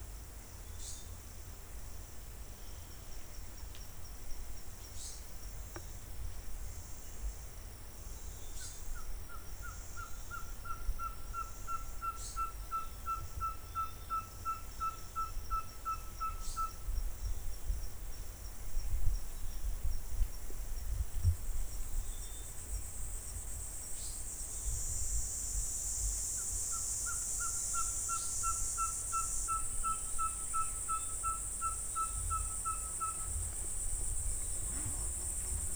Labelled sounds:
Ferruginous Pygmy Owl (Glaucidium brasilianum)
- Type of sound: song